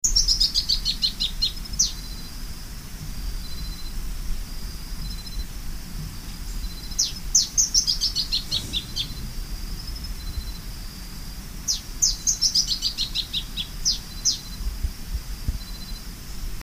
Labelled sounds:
Southern Yellowthroat (Geothlypis velata)
- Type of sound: song
- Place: RPPN Prima Luna, Nova Trento, Santa Catarina, Brazil
- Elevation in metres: 380
- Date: 2010-02-27